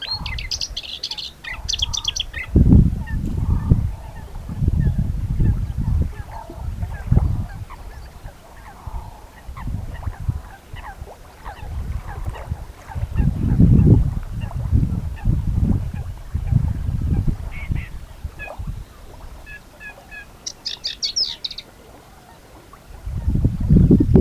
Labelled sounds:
Moustached Warbler (Acrocephalus melanopogon)
- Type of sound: song